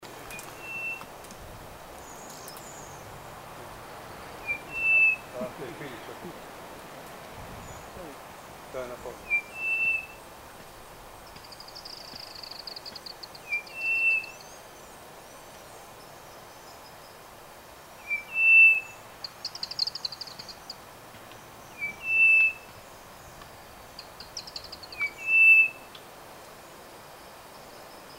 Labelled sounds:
Red-shouldered Vanga (Calicalicus rufocarpalis)
- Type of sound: song
- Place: La Table National Park, Tulear, Madagascar
- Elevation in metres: 10
- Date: 2013-12-26 07:30